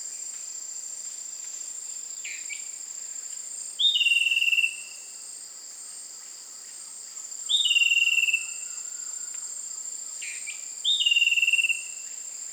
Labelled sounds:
White-breasted Wood Wren (Henicorhina leucosticta)
- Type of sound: song